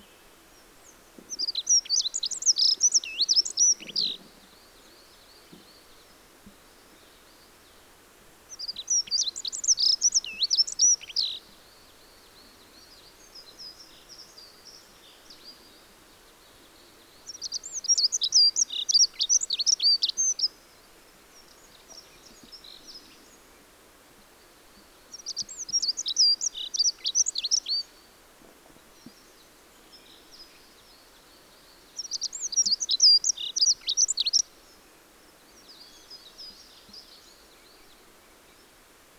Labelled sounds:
Dunnock (Prunella modularis)